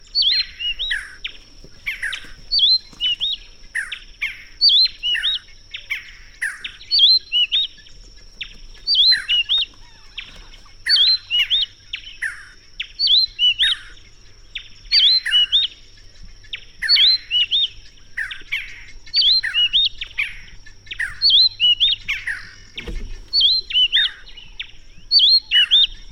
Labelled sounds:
White-browed Scrub Robin (Cercotrichas leucophrys)
- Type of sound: song
- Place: Kilaguni Safari Lodge, Tsavo West National Park, Kenya
- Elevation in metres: 850
- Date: 2022-11-22 08:00